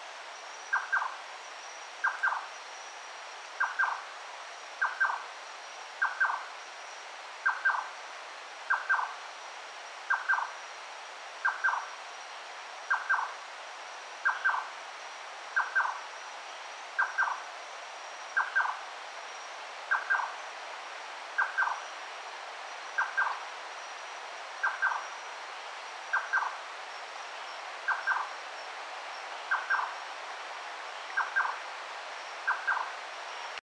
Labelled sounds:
Philippine Nightjar (Caprimulgus manillensis)
- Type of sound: song